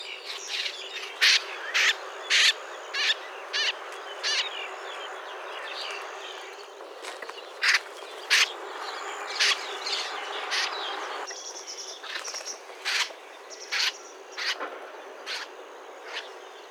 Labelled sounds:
Common Snipe (Gallinago gallinago)
- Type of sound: call
- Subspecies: gallinago
- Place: San Tin Fishponds, New Territories, Hong Kong, China
- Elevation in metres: 5
- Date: 2021-02-11 09:30